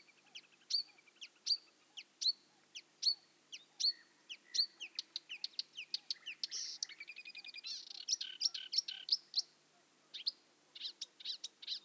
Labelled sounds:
Marsh Warbler (Acrocephalus palustris)
- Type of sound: song